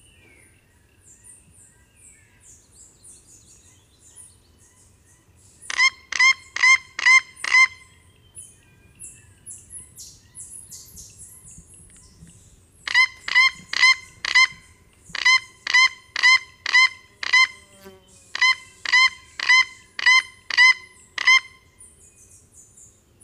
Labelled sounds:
Plate-billed Mountain Toucan (Andigena laminirostris)